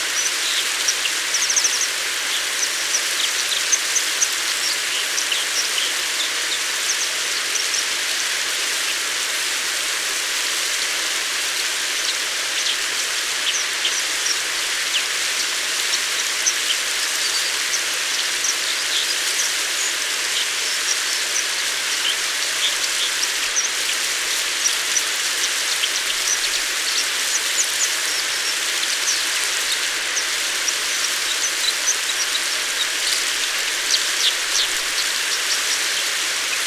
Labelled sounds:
White-throated Dipper (Cinclus cinclus)